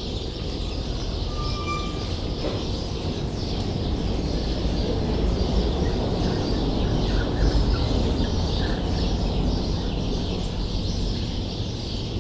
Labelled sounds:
House Sparrow (Passer domesticus)
- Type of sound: song